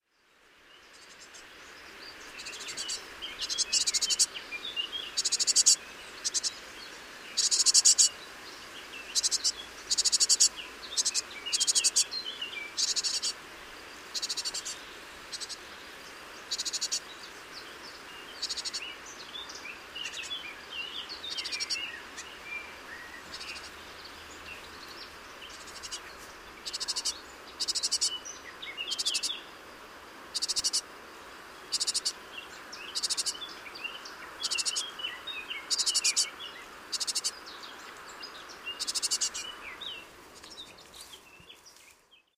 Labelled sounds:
Great Tit (Parus major)
- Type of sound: call
- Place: Vence (Corenc), France
- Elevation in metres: 750
- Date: 2011-05-28 16:45
- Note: youngs in nest